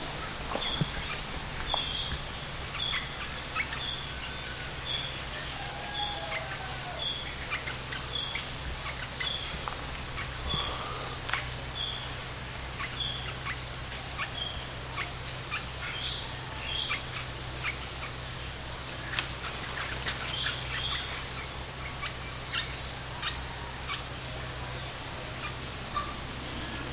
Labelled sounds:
Asian Red-eyed Bulbul (Pycnonotus brunneus)
- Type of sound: call
- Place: Sepilok Forest Edge Resort, Sepilok, Sabah, Borneo, Malaysia
- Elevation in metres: 20
- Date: 2013-08-18 13:00